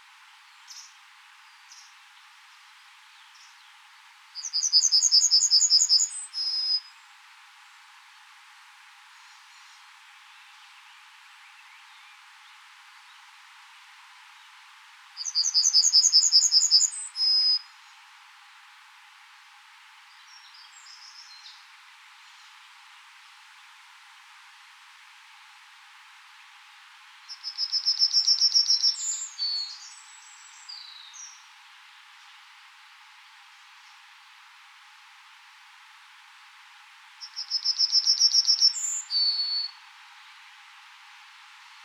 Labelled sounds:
Yellowhammer (Emberiza citrinella)
- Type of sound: song